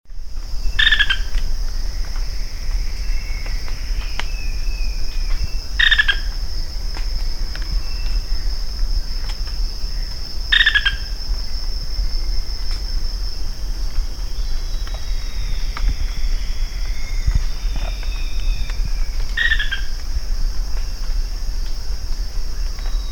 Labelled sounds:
Flammulated Bamboo Tyrant (Hemitriccus flammulatus)
- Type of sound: call?
- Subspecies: flammulatus
- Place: Tipishca Lodge, Madre de Dios, Peru
- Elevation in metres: 150
- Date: 2009-08-02 06:35